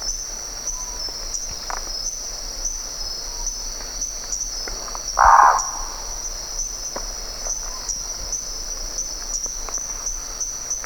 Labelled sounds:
Moluccan Scops Owl (Otus magicus)
- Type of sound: call